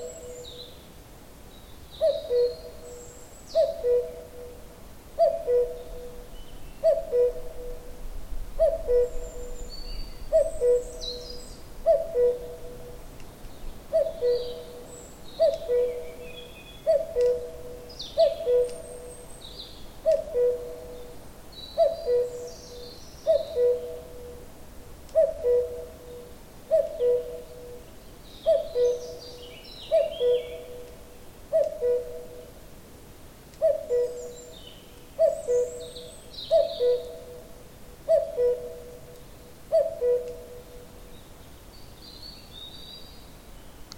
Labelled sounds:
Common Cuckoo (Cuculus canorus)
- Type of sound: song